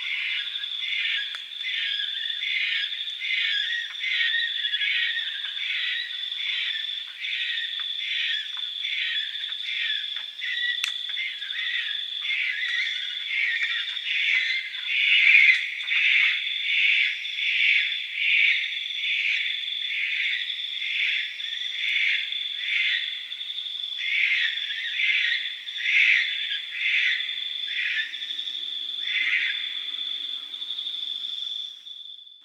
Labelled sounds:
Eastern Barn Owl (Tyto javanica)
- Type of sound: call